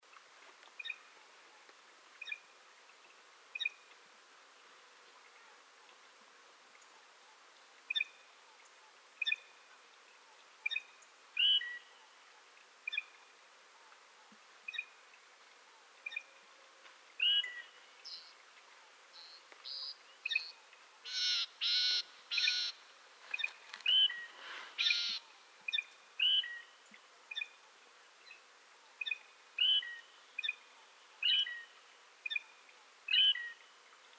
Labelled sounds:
Loggerhead Shrike (Lanius ludovicianus)
- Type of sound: call, song
- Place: Rancho Santa Barbara, Sonora, Mexico
- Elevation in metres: 1200
- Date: 2016-03-22 08:37
- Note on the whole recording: three birds near each other on conspicuous perches on a rocky outcropping, the bird apparently vocalizing the most fanning its tail out; subspecies confusing: If sonoriensis should all go in excubitorides, then this is excubitorides, not mexicanus??